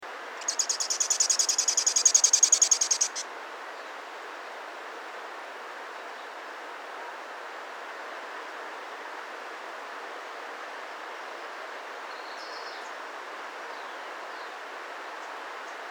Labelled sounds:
Rusty-crowned Tit-Spinetail (Leptasthenura pileata)
- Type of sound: call
- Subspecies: cajabambae
- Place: Rio Chonta, 12km ne of Cajamarca, Cajamarca, Peru
- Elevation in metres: 2850
- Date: 2010-01-13 11:00